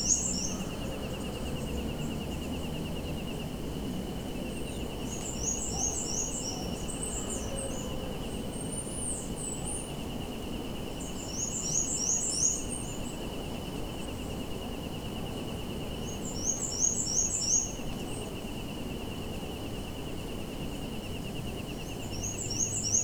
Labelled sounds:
Black-and-white Warbler (Mniotilta varia)
- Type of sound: song